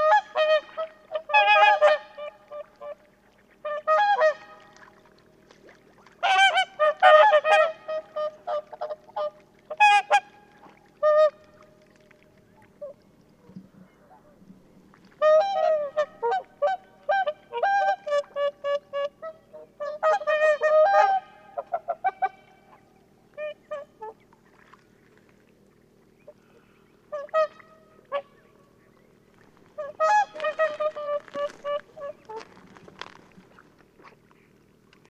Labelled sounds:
Whooper Swan (Cygnus cygnus)